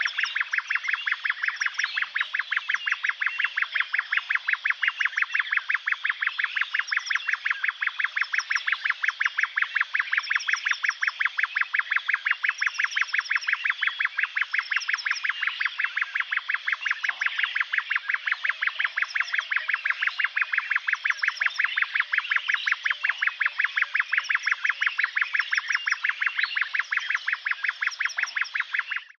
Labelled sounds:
Slender-tailed Nightjar (Caprimulgus clarus)
- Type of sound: song